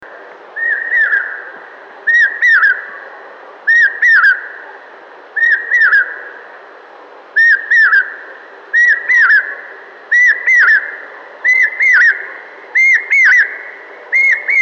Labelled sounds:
Common Hawk-Cuckoo (Hierococcyx varius)
- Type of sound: song
- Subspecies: varius
- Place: Dehradun, Dehradun, Uttarakhand, India
- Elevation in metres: 700
- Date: 2018-03-15 05:52
- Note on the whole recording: Dawn song of a bird some 100 m away, high up in a tree. Never seen the bird